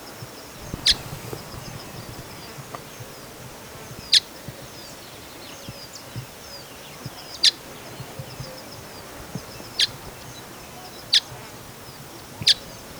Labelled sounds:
Golden-backed Weaver (Ploceus jacksoni)
- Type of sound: call, song
- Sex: male
- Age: adult
- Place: Lambwe West (near Homa Bay), Lambwe, Homa Bay County, Kenya
- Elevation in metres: 1200
- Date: 2023-06-03 07:00